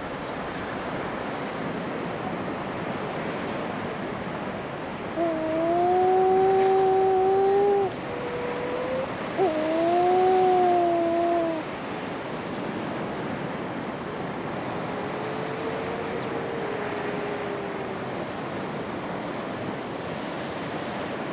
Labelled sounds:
Wedge-tailed Shearwater (Ardenna pacifica)
- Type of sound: call